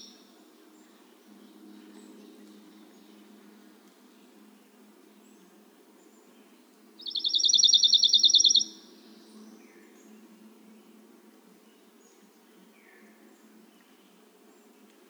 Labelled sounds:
Pine Warbler (Setophaga pinus)
- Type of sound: song